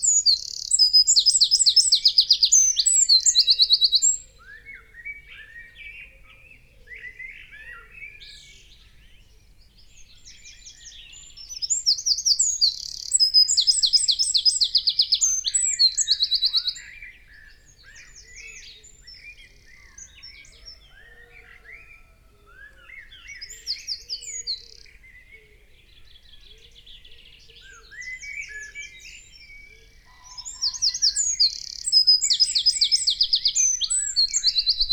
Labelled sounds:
Eurasian Wren (Troglodytes troglodytes)
- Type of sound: song